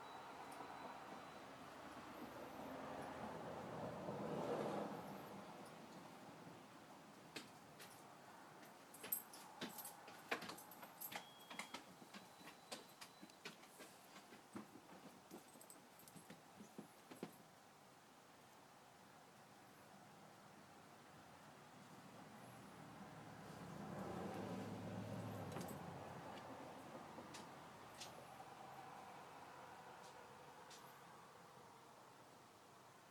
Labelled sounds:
White-throated Sparrow (Zonotrichia albicollis)
- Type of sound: song